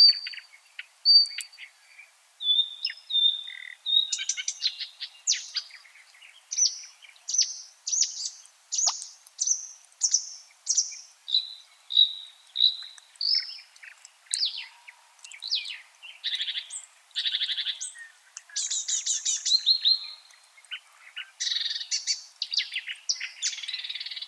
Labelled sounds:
Marsh Warbler (Acrocephalus palustris)
- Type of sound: song